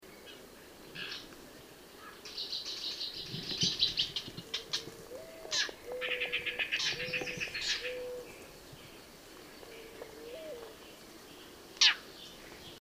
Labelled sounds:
Yellow-breasted Chat (Icteria virens)
- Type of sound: song
- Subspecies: auricollis
- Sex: male
- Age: adult
- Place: San Bernardino National Wildlife Refuge, Cochise County, Arizona, United States
- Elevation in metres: 1100
- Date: 2021-06-13 11:36
- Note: not seen, unfortunately, because there was a bit of an explosion of chat sound and then the audible wingbeats, but I did not see the trajectory; in a dense hackberry-mesquite bosque; good audible wingbeats but the vocalizations not crisp